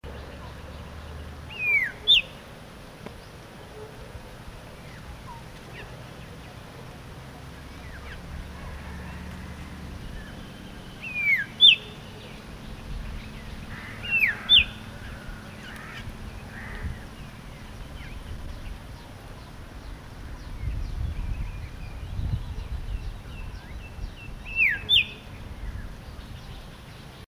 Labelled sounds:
Common Iora (Aegithina tiphia)
- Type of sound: call
- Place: ตำบล บางม่วง, อำเภอ ตะกั่วป่า, พังงา, Thailand
- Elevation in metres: 10
- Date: 2019-02-25 11:54
- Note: Same bird as XC 461230